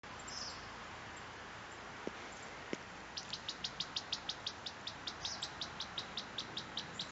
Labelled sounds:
White-throated Tyrannulet (Mecocerculus leucophrys)
- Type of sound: alarm call
- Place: Saboya, Boyacá, Colombia
- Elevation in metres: 2600
- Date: 2015-02-15 06:30